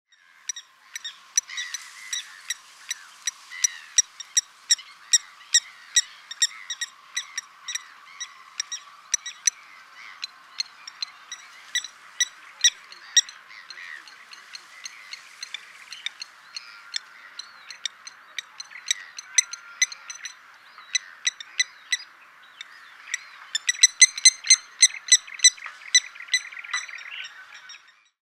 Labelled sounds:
Blacksmith Lapwing (Vanellus armatus)
- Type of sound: call
- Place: Paarl Bird Sanctuary, Paarl, Western Cape, South Africa
- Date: 2017-09-16 16:00